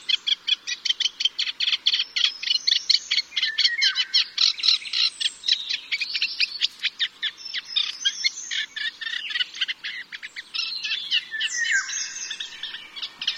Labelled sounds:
African Reed Warbler (Acrocephalus baeticatus)
- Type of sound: song